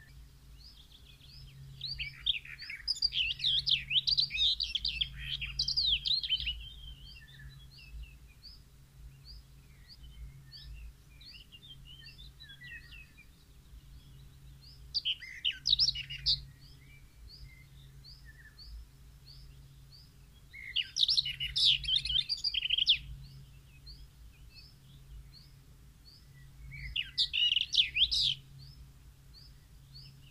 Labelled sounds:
Barred Warbler (Curruca nisoria)